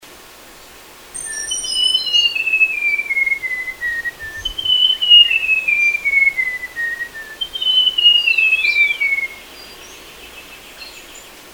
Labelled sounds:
Plain Gerygone (Gerygone inornata)
- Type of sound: song
- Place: camplong Timor, Indonesia
- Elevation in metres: 110
- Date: 2015-06-20 08:30